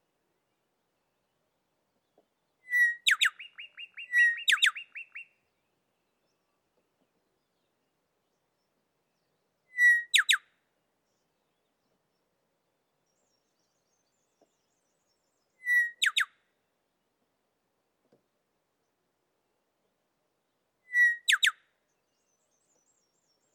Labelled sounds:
Bokmakierie (Telophorus zeylonus)
- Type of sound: duet